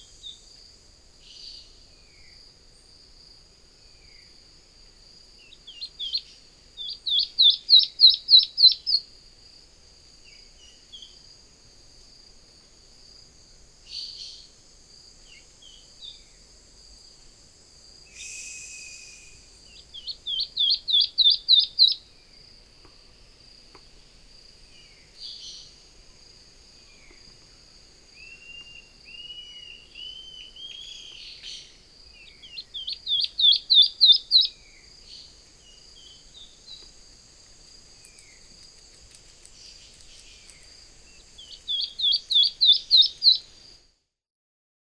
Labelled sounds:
Long-winged Antwren (Myrmotherula longipennis)
- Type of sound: song